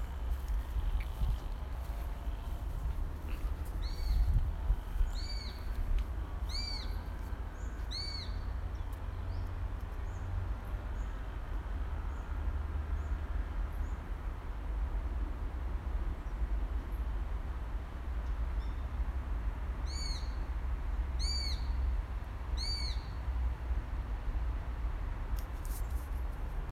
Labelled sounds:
Eurasian Sparrowhawk (Accipiter nisus)
- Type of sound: call